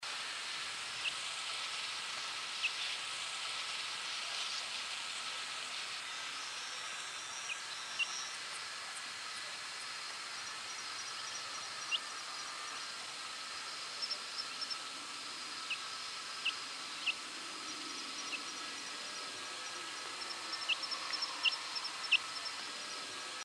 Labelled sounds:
White-tailed Kite (Elanus leucurus)
- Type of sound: call
- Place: Guacuri, Itupeva, São Paulo, Brazil
- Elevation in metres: 800
- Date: 2017-10-24 18:15